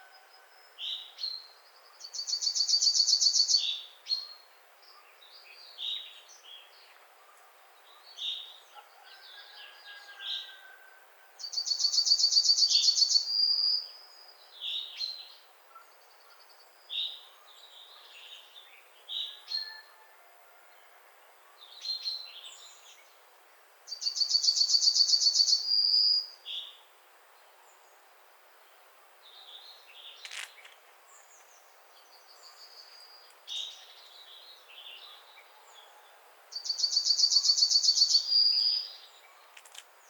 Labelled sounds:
Yellowhammer (Emberiza citrinella)
- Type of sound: song